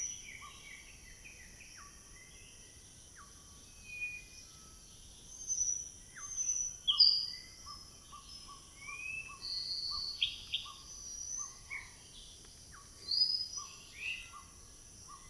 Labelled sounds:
White-crowned Forktail (Enicurus leschenaulti)